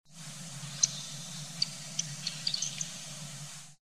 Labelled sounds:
Hudson's Black Tyrant (Knipolegus hudsoni)
- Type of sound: song
- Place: Media Agua, San Juan, Argentina